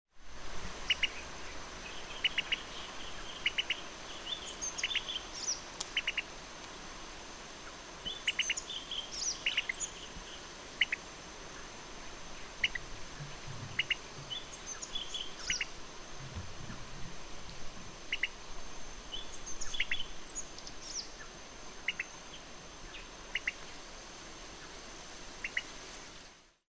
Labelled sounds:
Western Tinkerbird (Pogoniulus coryphaea)
- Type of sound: song
- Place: Echuya forest, Uganda
- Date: 2022-06-30 08:00